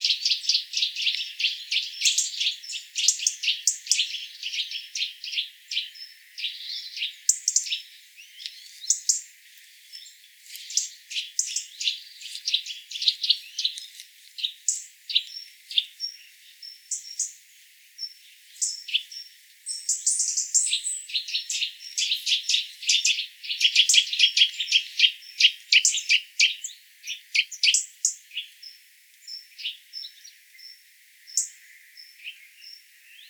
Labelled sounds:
Eurasian Nuthatch (Sitta europaea)
- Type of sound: alarm call
- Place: Augsburg, Lech km 47, 0--km 50, 4, Germany
- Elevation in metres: 500
- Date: 2013-08-24 08:00
- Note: in mixed forest - riverside